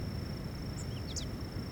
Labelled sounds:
American Yellow Warbler (Setophaga aestiva)
- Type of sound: flight call
- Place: Westport, Bristol, Massachusetts, United States
- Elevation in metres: 0
- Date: 2013-09-05 07:00
- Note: Seen and recorded as it migrated from the island to the mainland